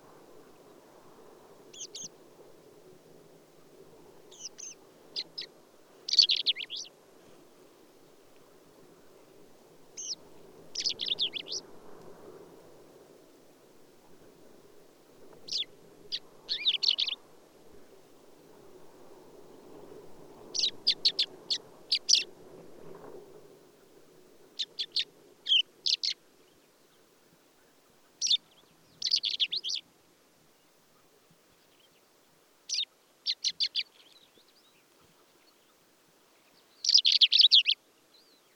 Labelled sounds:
Pied Wheatear (Oenanthe pleschanka)
- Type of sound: call